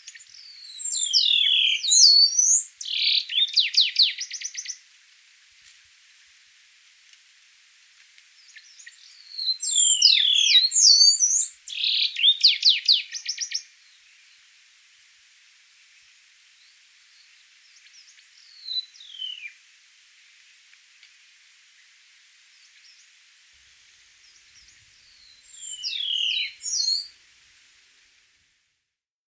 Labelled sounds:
Yellow-breasted Brushfinch (Atlapetes latinuchus)
- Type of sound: song